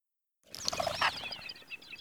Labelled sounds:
Great Snipe (Gallinago media)
- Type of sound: call, call of a flushed bird
- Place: Biebrza Marshes, Poland
- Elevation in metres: 110
- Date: 2015-05-12 21:00